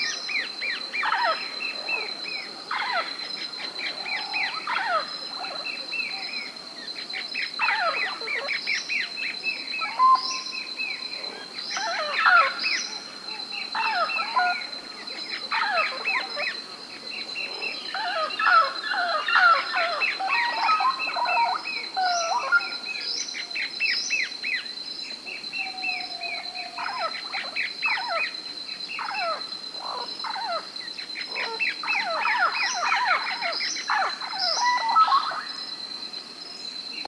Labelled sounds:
Southern Mealy Amazon (Amazona farinosa)